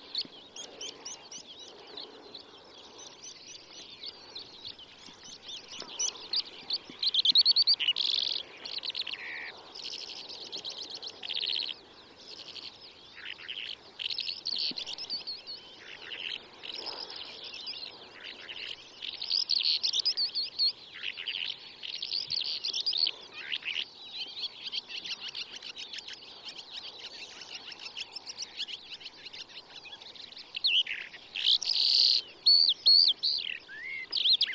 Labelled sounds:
Calandra Lark (Melanocorypha calandra)